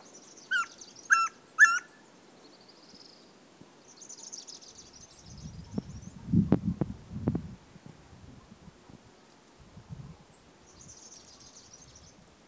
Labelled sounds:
Tawny Antpitta (Grallaria quitensis)
- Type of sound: song